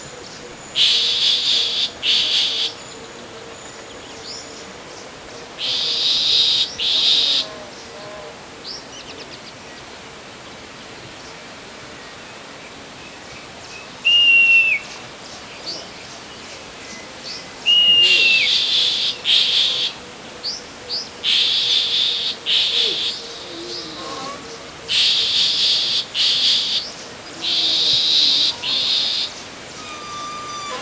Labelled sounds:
Northern Fiscal (Lanius humeralis)
- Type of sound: call
- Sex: male
- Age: adult
- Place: Gem West (near Imbo), Rangwe, Homa Bay County, Kenya
- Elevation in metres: 1300
- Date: 2023-05-31 07:30